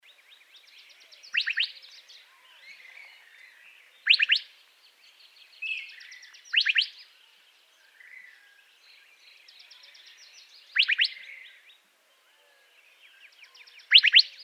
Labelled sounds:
Curve-billed Thrasher (Toxostoma curvirostre)
- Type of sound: call, song
- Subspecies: celsum
- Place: Portal, Arizona, United States
- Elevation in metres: 1400
- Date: 2015-05-24 04:50